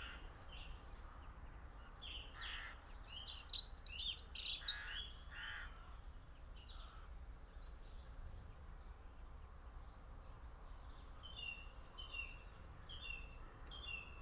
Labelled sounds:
Dunnock (Prunella modularis)